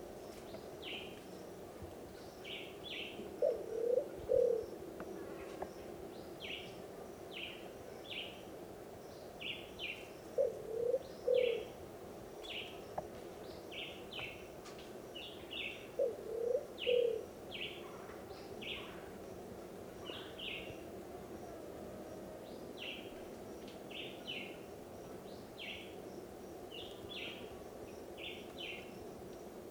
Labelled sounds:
White-crowned Pigeon (Patagioenas leucocephala)
- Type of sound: song